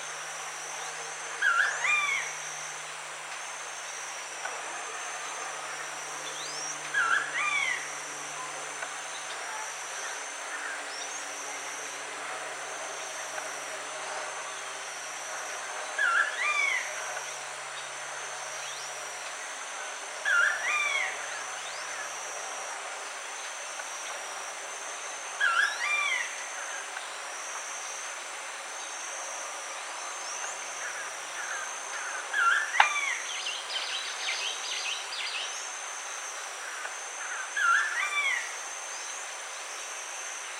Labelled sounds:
Waved Woodpecker (Celeus undatus)
- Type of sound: song